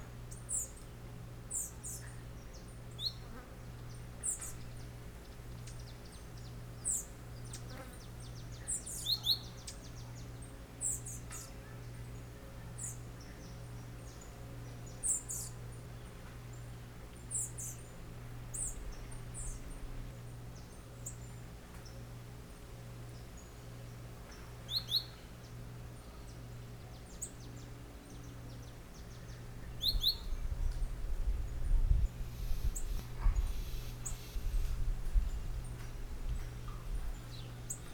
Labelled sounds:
Blue Dacnis (Dacnis cayana)